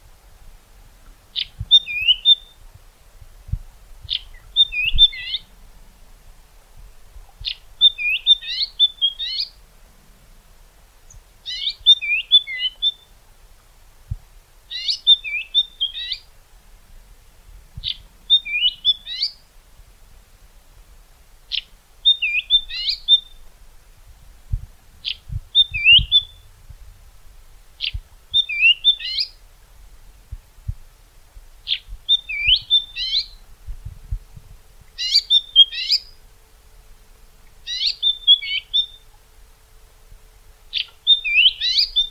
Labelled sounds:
White-browed Scrub Robin (Cercotrichas leucophrys)
- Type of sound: song
- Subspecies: leucophrys
- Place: Cullinan, Pretoria, Gauteng, South Africa
- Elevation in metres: 1300
- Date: 2016-05-01 11:00